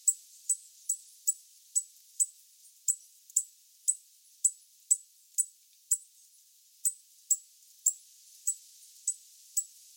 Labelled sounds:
Slaty Brushfinch (Atlapetes schistaceus)
- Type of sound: call
- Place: Cesar, Manaure, Serranía del Perijá, arriba de El Cinco, Colombia
- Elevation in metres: 2800
- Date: 2016-12-13 06:30